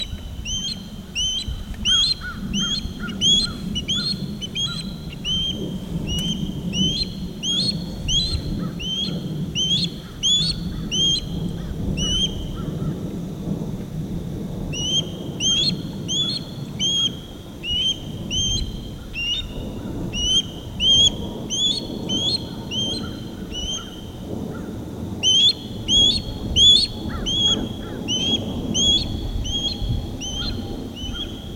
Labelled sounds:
Western Osprey (Pandion haliaetus)
- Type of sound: call
- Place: West Point Dam, Troup County, Georgia, United States
- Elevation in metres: 190
- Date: 2016-09-03 06:30
- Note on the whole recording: after attacking a Bald Eagle